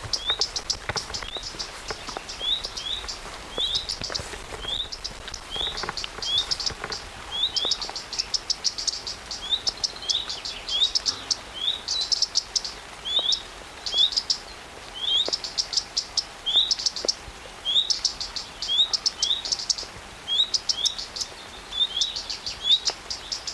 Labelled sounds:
Common Redstart (Phoenicurus phoenicurus)